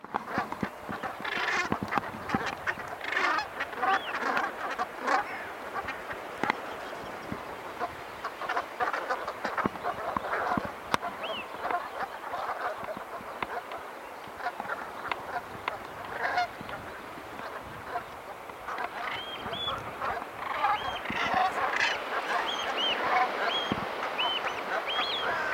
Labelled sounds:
Brant Goose (Branta bernicla)
- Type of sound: call
- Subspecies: hrota
- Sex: female, male
- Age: adult, juvenile
- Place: Pilmore, County Cork, Ireland
- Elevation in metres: 0
- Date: 2020-01-24 13:59
- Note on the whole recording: Calls from a small flock of around 50 High Arctic Pale-bellied Brent Geese in flight and feeding in a grass field. Adults and 1st-winters were both present